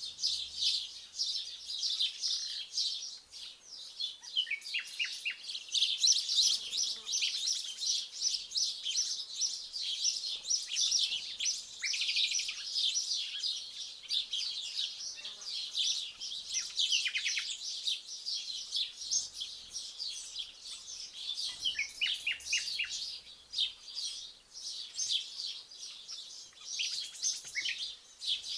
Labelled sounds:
House Sparrow (Passer domesticus)